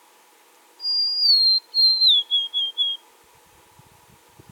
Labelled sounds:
Golden-crowned Sparrow (Zonotrichia atricapilla)
- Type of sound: song
- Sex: male
- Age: adult
- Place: Upper Atigun River shrub patch, United States
- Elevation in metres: 1000
- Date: 2023-05-13 08:00